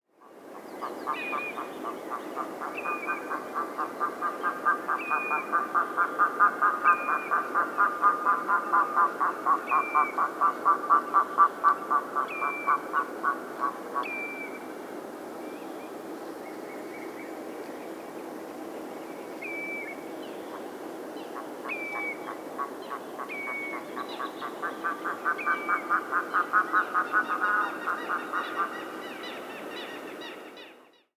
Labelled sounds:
Red-throated Loon (Gavia stellata)
- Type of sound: call
- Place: Storsjödeltat, Ljungdalen Jämtland, Sweden
- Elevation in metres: 550
- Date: 2022-06-02 19:30